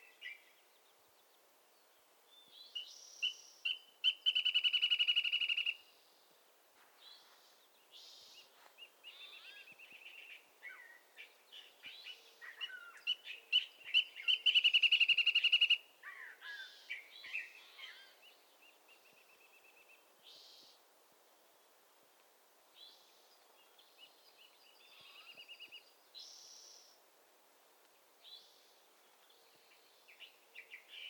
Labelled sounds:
California Thrasher (Toxostoma redivivum)
- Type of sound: song